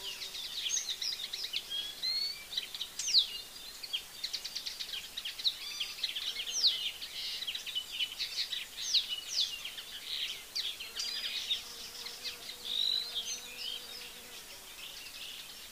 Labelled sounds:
Common Linnet (Linaria cannabina)